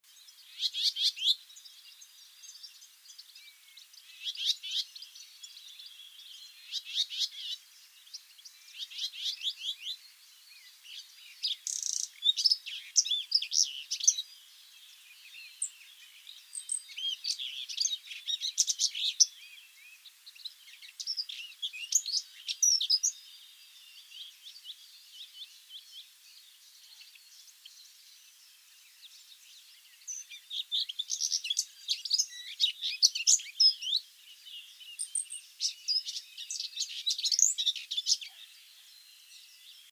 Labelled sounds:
Common Whitethroat (Curruca communis)
- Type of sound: alarm call, song
- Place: Baumberger Graben, Germany
- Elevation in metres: 30
- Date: 2020-04-29 15:59